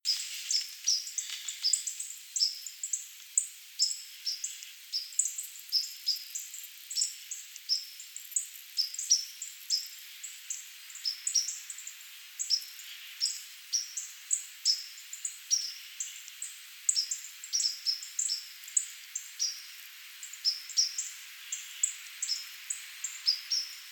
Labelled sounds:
White-throated Sparrow (Zonotrichia albicollis)
- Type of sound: song
- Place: Hendrix Habitat - Fairview, Williamson County, Tennessee, United States
- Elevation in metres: 260
- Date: 2020-01-25 17:30
- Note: Recorded with iPhone 11 Pro Max using BirdGenie Processed on Audacity 2.3.3